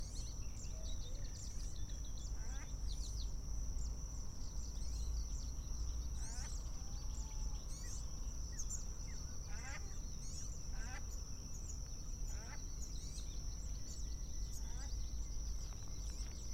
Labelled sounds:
Common Shelduck (Tadorna tadorna)
- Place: Pla de Mallorca (near Can Picafort), Illes Balears, Illes Balears, Spain
- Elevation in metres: 0
- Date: 2022-06-07 08:00